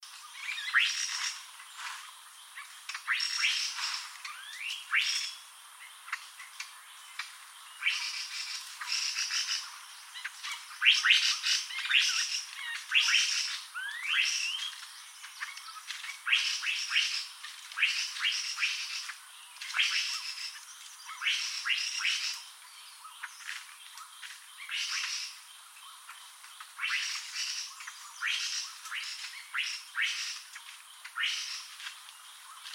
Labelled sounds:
Coral-billed Scimitar Babbler (Pomatorhinus ferruginosus)
- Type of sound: call
- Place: Mae Wong, Kumpangpet, Thailand
- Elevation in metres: 1300
- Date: 2015-02-14 11:00